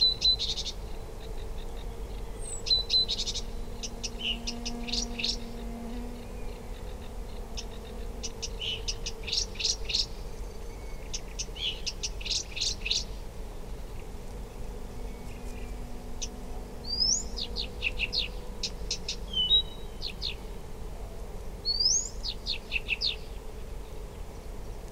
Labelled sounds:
Blyth's Reed Warbler (Acrocephalus dumetorum)